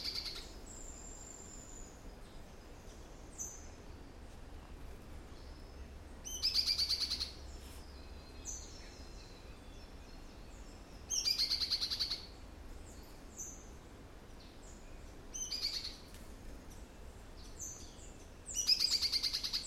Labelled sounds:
White-shouldered Fire-eye (Pyriglena leucoptera)
- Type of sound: call